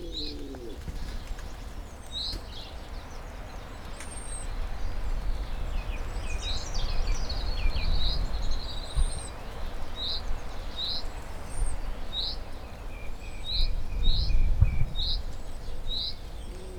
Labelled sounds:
Common Chaffinch (Fringilla coelebs)